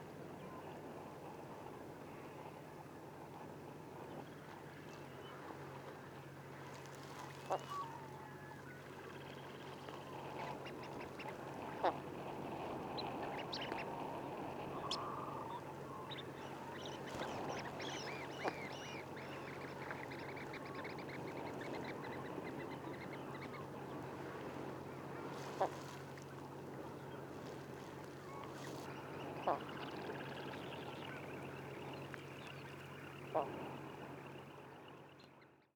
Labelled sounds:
King Eider (Somateria spectabilis)
- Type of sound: call